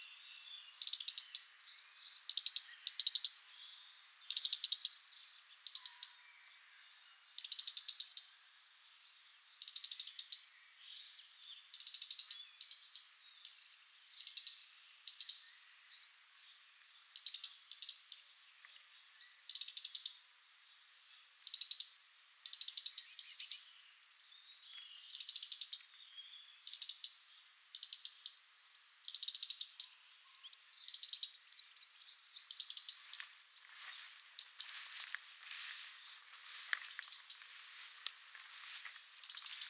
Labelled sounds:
European Robin (Erithacus rubecula)
- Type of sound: alarm call
- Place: Arrondissement de Vannes (near Réminiac), Morbihan, Bretagne, rue de l'Étang, France
- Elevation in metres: 90
- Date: 2022-06-03 13:31